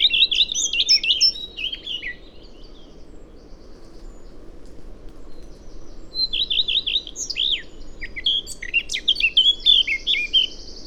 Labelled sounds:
Common Redstart (Phoenicurus phoenicurus)
- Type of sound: song